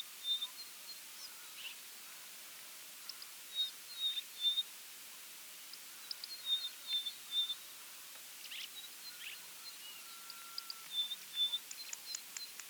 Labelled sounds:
Wing-snapping Cisticola (Cisticola ayresii)
- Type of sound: song